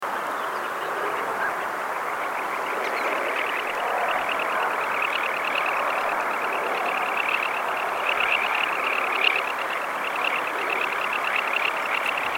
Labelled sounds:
Semipalmated Sandpiper (Calidris pusilla)
- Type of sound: flight call
- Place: Safety Sound, Nome Census Area, Alaska, United States
- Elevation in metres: 0
- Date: 2015-05-31 16:04